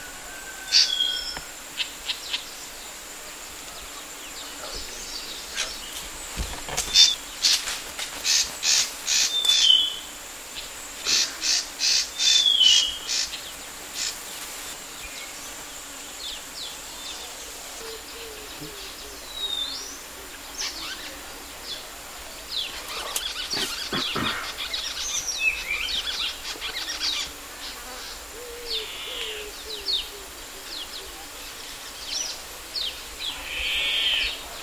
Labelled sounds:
White-tipped Monarch (Symposiachrus everetti)
- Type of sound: call
- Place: Tanahjampea island, Indonesia
- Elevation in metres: 90
- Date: 2014-10-07 14:00